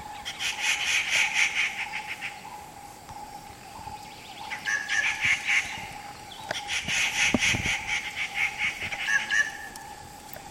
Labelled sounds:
Rufous Treepie (Dendrocitta vagabunda)
- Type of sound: call